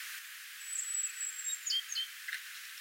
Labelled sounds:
Great Tit (Parus major)
- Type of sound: alarm call, call
- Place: Siebentischwald, Augsburg, Bavarian Swabia, Bavaria(negra I), Germany
- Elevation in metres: 500
- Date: 2016-01-16 16:30